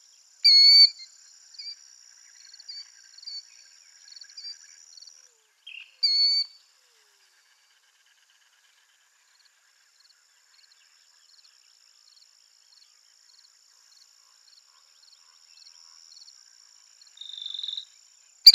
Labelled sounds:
Killdeer (Charadrius vociferus)
- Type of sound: call